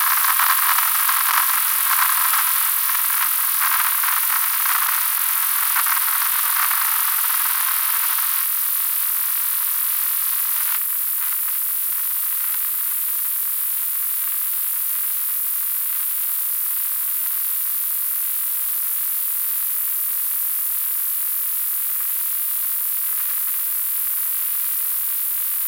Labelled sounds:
Deracantha onos
- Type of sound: calling song
- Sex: male
- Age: adult
- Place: Selenge Aimag, Bayangol, Steppe ca. 20 km nördl. Bayangol (Straßen-km 170), Mongolia
- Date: 1997-08-22 14:00
- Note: Filename: dron9703.wav; light: in sunlight; tape no.: S97/2; oder anderes Tier aufgenommen?; Temperatur 10 cm ueber Boden gemessen, direkt ueber Boden 24.5C